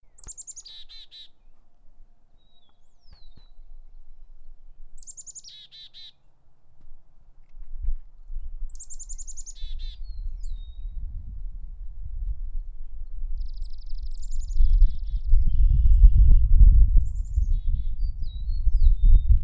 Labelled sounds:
Black-capped Chickadee (Poecile atricapillus)
- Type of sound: call, song
- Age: adult
- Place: Selwyn (near Bridgenorth), Peterborough County, Ontario, Canada
- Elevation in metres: 260
- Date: 2020-04-23 08:30